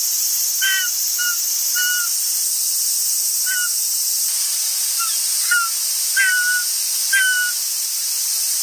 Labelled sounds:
Crested Honey Buzzard (Pernis ptilorhynchus)
- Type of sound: begging call, call
- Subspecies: orientalis
- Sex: female
- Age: adult
- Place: Morioka Zoological Park ZOOMO, Morioka City, Iwate Prefecture, Japan
- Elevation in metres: 260
- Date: 2022-08-20